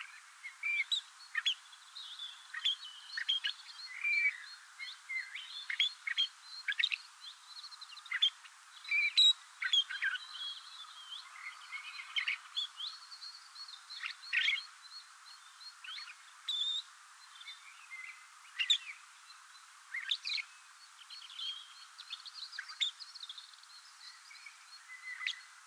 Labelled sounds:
Great Grey Shrike (Lanius excubitor)